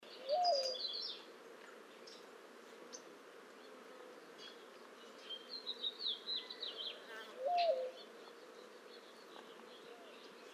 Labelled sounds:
Mourning Dove (Zenaida macroura)
- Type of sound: nest coo
- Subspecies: marginella
- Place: San Bernardino National Wildlife Refuge, Cochise County, Arizona, United States
- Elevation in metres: 1100
- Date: 2015-04-30 12:48